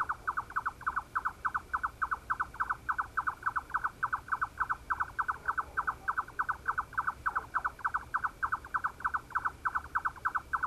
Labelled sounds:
Red-necked Nightjar (Caprimulgus ruficollis)